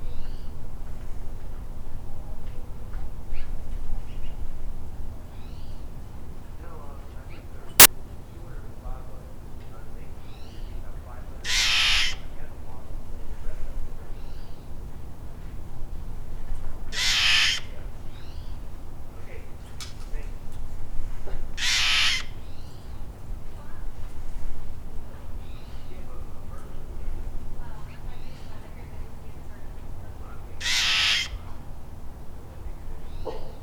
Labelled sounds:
Steller's Jay (Cyanocitta stelleri)
- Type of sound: call